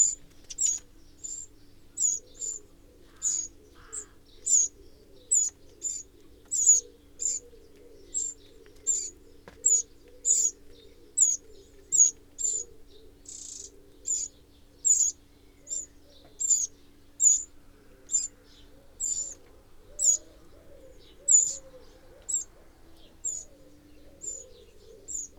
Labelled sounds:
Eurasian Wren (Troglodytes troglodytes)